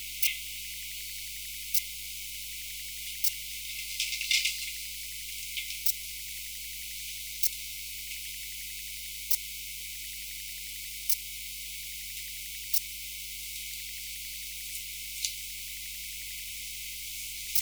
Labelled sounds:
Maquis Bush-cricket (Rhacocleis silvestrii)
- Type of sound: calling song